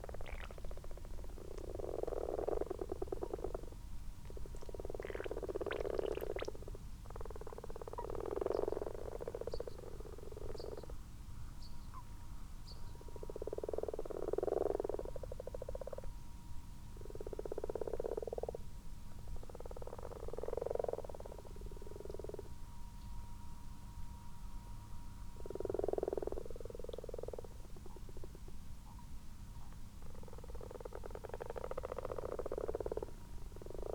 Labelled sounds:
Common Frog (Rana temporaria)
- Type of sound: advertisement call